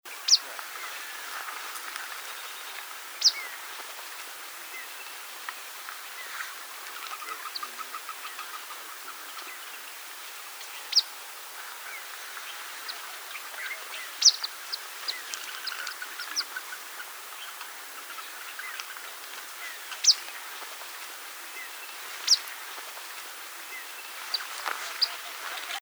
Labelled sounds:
White-bellied Minivet (Pericrocotus erythropygius)
- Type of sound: call
- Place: North of Siyana, Rajasthan, India
- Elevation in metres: 280
- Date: 2014-01-17 16:59
- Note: Calls from a bird in a flock of five - both sexes present. Probably more than one bird calling on this cut. In an area of natural Acacia. Same group as in XC165839, XC165840, XC165842